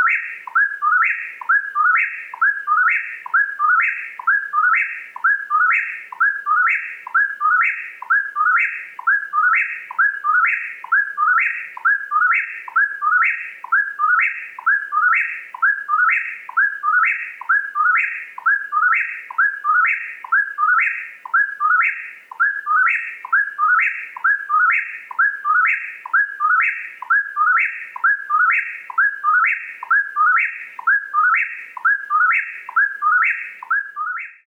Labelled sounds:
Eastern Whip-poor-will (Antrostomus vociferus)
- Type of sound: song